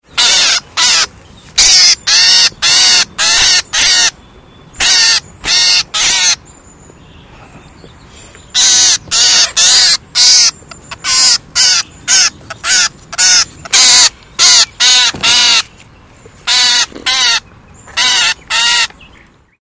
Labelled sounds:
Icterine Warbler (Hippolais icterina)
- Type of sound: alarm call
- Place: Grassobbio, Provincia di Bergamo, Lombardia, Italy
- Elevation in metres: 200
- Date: 2013-05-01 09:12